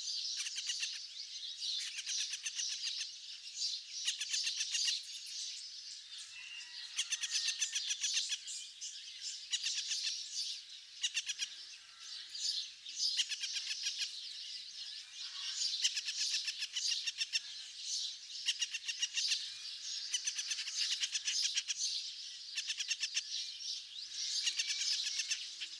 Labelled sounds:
Grey-breasted Woodpecker (Melanerpes hypopolius)